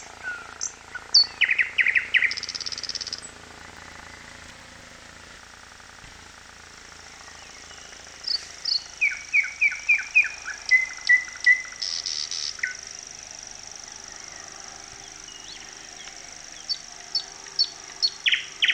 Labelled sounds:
Thrush Nightingale (Luscinia luscinia)
- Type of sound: song